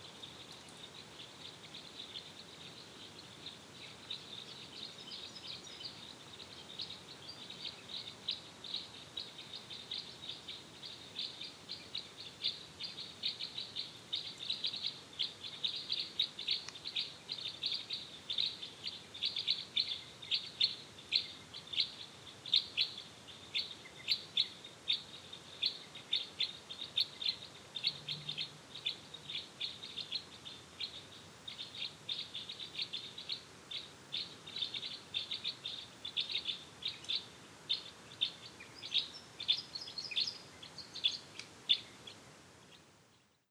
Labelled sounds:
Red Crossbill (Loxia curvirostra)
- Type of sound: flight call